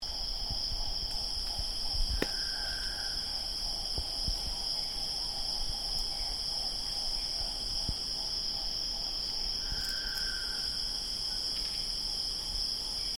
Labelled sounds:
Green-breasted Bushshrike (Malaconotus gladiator)
- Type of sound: call
- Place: Woteva Forest, Cameroon
- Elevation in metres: 1350
- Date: 2018-02-16 11:00
- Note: Harsh, raspy call given from upslope in submontane forest. Near where a bird was giving a 'typical' song earlier in the morning